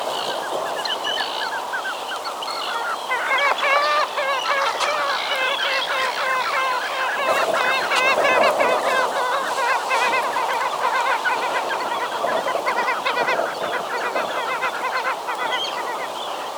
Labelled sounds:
Horned Grebe (Podiceps auritus)
- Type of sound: song, display
- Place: Northeastern Region, Iceland
- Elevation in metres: 40
- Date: 2018-07-27 07:00